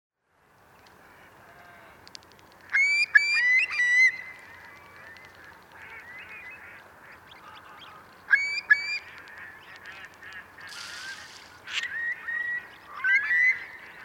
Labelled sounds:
Eurasian Curlew (Numenius arquata)
- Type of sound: call
- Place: Uitkerkse polders, West-Vlaanderen, Belgium
- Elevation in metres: 0
- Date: 2020-09-10 07:00